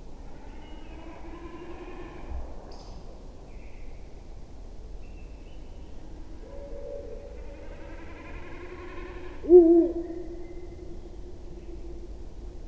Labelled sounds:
Ural Owl (Strix uralensis)
- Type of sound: song